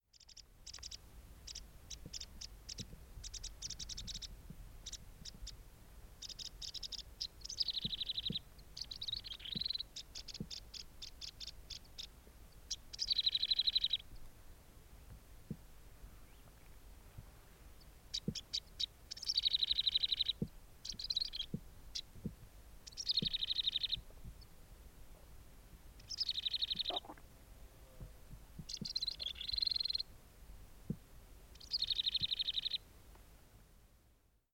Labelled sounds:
Streaked Scrub Warbler (Scotocerca inquieta)
- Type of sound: call, song
- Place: Jonkeldi road, Jondor District, Bukhara Region, Uzbekistan
- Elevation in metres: 180
- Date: 2019-06-02 09:30